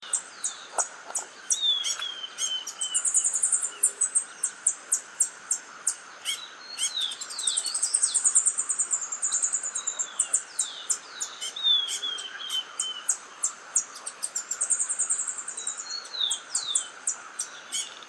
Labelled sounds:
Guira Tanager (Hemithraupis guira)
- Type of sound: song
- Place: Concórdia, Concórdia, Santa Catarina, Brazil
- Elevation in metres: 600
- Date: 2014-01-23 10:30